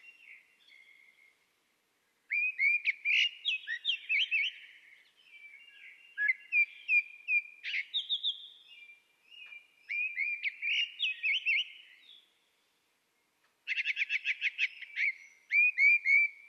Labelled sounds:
Chinese Blackbird (Turdus mandarinus)
- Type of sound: song